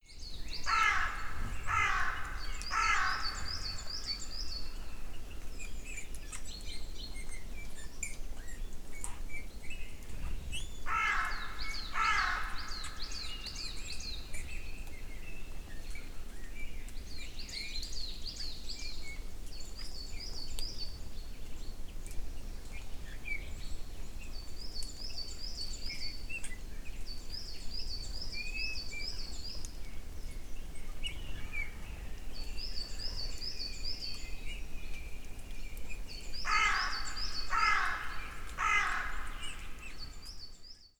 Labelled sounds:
Carrion Crow (Corvus corone)
- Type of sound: call
- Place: Salvezines, Aude, Occitanie, France
- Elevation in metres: 1100
- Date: 2021-02-20 16:30